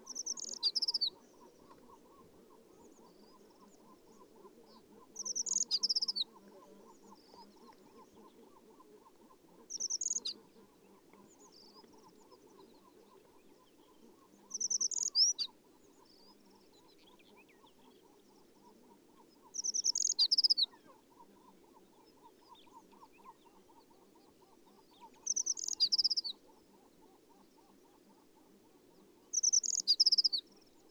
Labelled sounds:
Brown Accentor (Prunella fulvescens)
- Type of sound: song